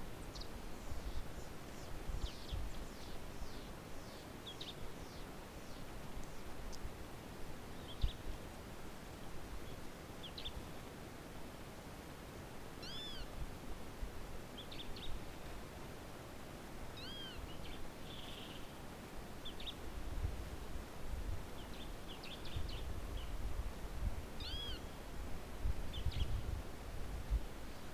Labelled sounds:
Slender-billed Miner (Geositta tenuirostris)
- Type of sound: call